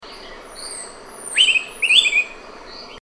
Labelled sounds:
Araripe Manakin (Antilophia bokermanni)
- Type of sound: song
- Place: Barbalha, Ceará, Brazil
- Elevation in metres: 750
- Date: 2016-02-05 14:30
- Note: Song from an adult male